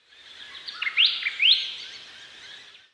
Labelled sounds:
White-plumed Honeyeater (Ptilotula penicillata)
- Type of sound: song
- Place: Genowlan Rd, Glen Alice, New South Wales, Australia
- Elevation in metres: 320
- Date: 2014-11-04 08:30